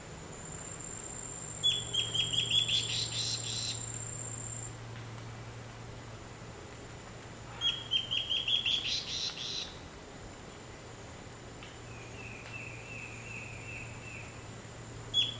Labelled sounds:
Guianan Warbling Antbird (Hypocnemis cantator)
- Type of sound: song
- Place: Estrada do Portão, Parque Nacional do Viruá, Caracaraí, Roraima, Brazil
- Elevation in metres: 90
- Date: 2013-01-20 08:00